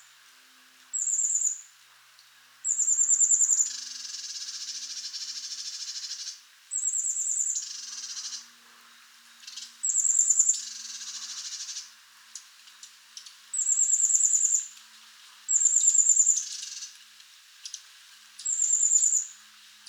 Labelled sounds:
Bridled Titmouse (Baeolophus wollweberi)
- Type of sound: call